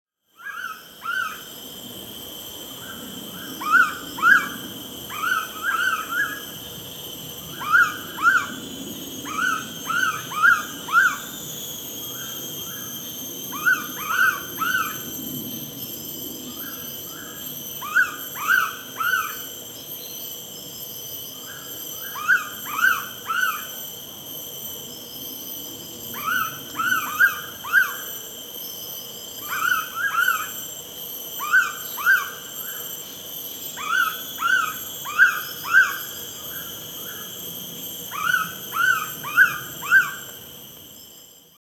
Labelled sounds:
Mangrove Pitta (Pitta megarhyncha)
- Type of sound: call
- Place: Johor Bahru District (near Johor Bahru), Johor, Malaysia
- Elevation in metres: 20
- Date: 2016-12-07 14:37